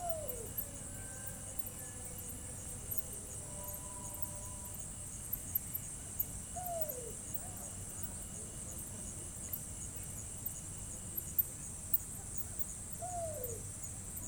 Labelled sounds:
Northern White-faced Owl (Ptilopsis leucotis)